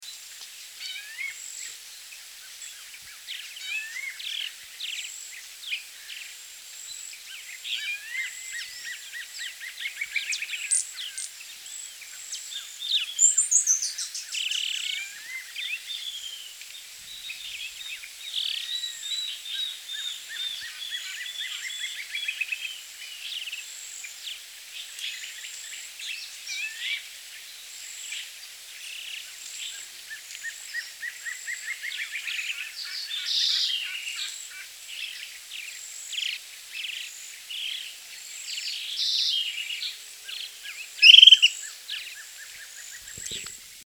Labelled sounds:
Spectacled Thrush (Turdus nudigenis)
- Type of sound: call
- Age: adult
- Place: Amajari, Roraima, Brazil
- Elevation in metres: 110
- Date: 2022-01-14 08:07